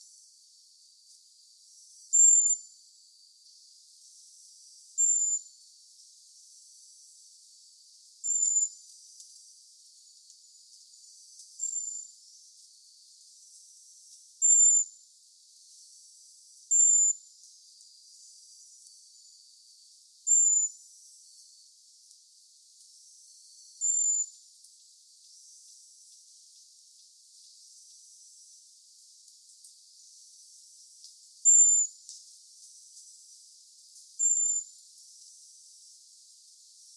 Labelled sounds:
Sulawesi Dwarf Kingfisher (Ceyx fallax)
- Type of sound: call